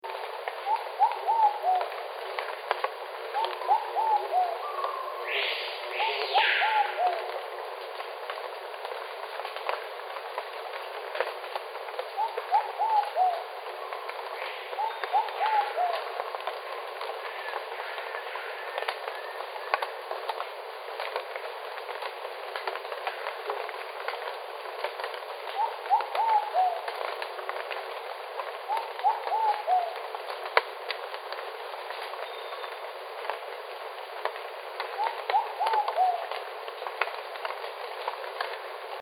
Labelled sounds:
Ruddy Pigeon (Patagioenas subvinacea)
- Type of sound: song
- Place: Machadinho d'Oeste, Rondônia, Brazil
- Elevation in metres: 90
- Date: 2014-02-09 08:00